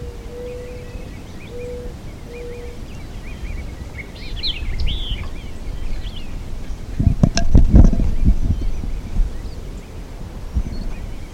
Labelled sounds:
White-eyed Vireo (Vireo griseus)
- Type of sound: song